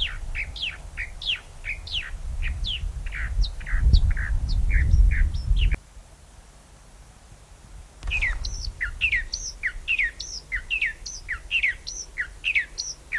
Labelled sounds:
Bahama Mockingbird (Mimus gundlachii)
- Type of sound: song